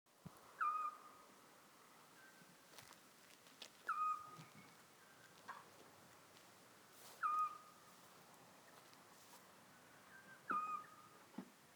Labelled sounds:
Eurasian Scops Owl (Otus scops)
- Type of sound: song
- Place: Castrojeriz, Castilla y León, Spain
- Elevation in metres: 900
- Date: 2016-05-02 21:52
- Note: Recorded using the ChirpOMatic iPhone app